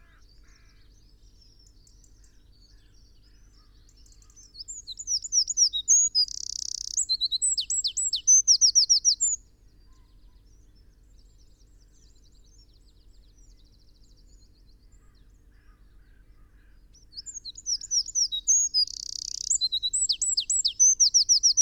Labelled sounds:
Eurasian Wren (Troglodytes troglodytes)
- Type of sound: song